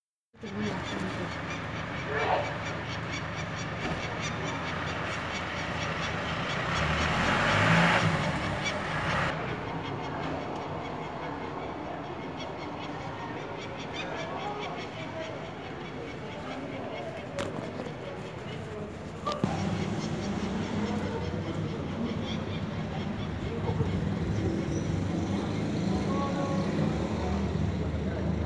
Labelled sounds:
Peregrine Falcon (Falco peregrinus)
- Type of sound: alarm call, flight call
- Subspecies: tundrius
- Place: Salto, Departamento de Salto, Uruguay
- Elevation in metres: 30
- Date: 2019-03-22 14:10
- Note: Se elevó algo el volumen. Muy exitado por la presencia de Caracara plancus ocupando su apostadero